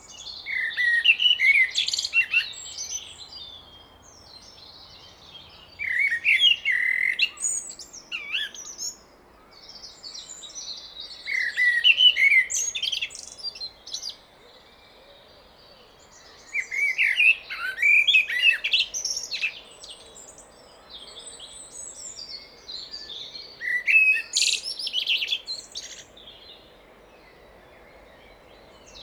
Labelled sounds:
Common Blackbird (Turdus merula)